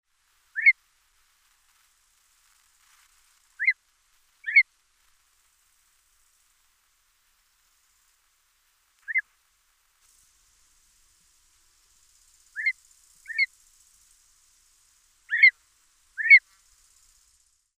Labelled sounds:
Lesser Spotted Eagle (Clanga pomarina)
- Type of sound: alarm call, flight call
- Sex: male
- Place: Gmina Ełk (near Ełk), ełcki, warmińsko-mazurskie, Poland
- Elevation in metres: 130
- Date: 2016-08-25 12:00
- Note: usual antagonistic call - in this case on juvenile Common Buzzard approaching defended hunting ground on 300m high